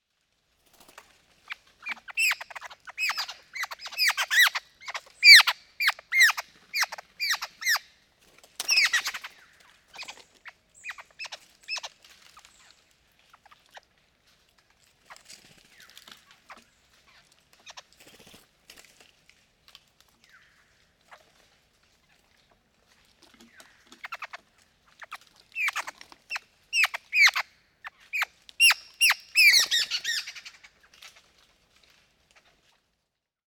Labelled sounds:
Jungle Babbler (Argya striata)
- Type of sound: call
- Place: Bardia National Park, Bheri, Mid-Western Region, Nepal
- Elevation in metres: 160
- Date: 2013-01-09 10:00